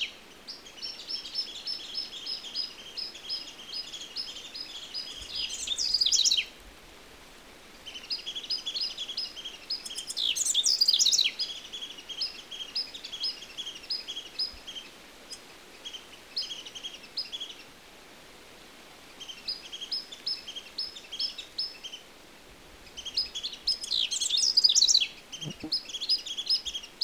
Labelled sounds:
House Wren (Troglodytes aedon)
- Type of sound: song